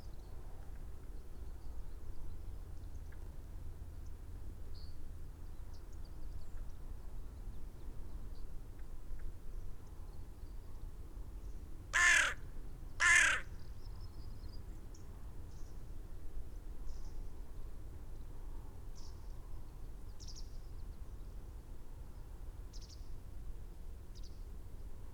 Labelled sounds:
Carrion Crow (Corvus corone)